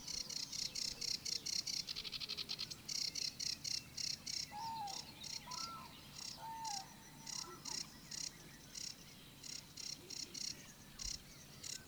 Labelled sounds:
Sedge Warbler (Acrocephalus schoenobaenus)
- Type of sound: song